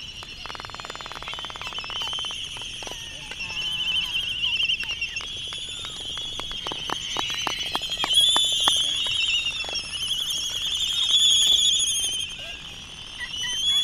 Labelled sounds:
Laysan Albatross (Phoebastria immutabilis)